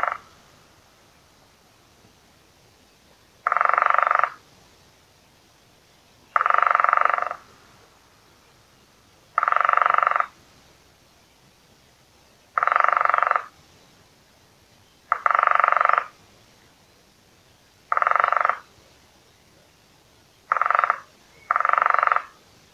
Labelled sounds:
Lesser Spotted Woodpecker (Dryobates minor)
- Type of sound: drumming